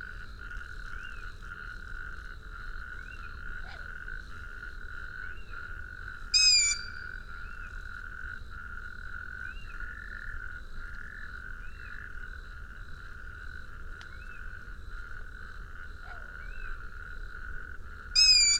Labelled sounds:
Long-eared Owl (Asio otus)